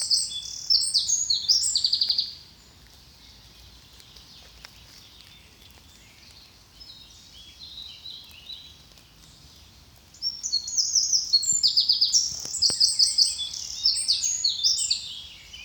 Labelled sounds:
Eurasian Blackcap (Sylvia atricapilla)